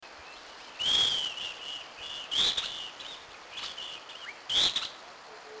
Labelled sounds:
Yellow-bellied Elaenia (Elaenia flavogaster)
- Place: Bosque Berlín, Bagua Grande, Utcubamba, Amazonas Region, Peru
- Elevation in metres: 2100
- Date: 2008-05-05 11:00
- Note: ave en la copa de un arbol de porte bajo en bosque montano humedo